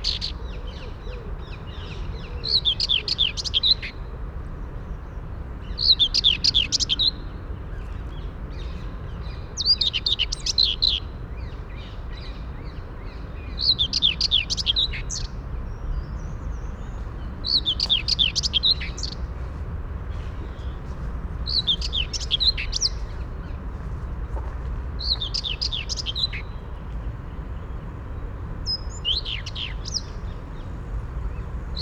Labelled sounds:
Common Whitethroat (Curruca communis)
- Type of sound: song